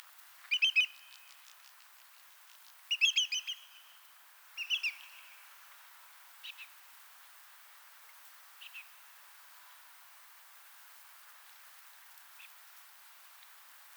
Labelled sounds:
Greater Yellowlegs (Tringa melanoleuca)
- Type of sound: call
- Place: Smith Bybee Wetlands, North Portland, Multnomah County, Oregon, United States
- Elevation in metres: 0
- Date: 2021-09-06 11:27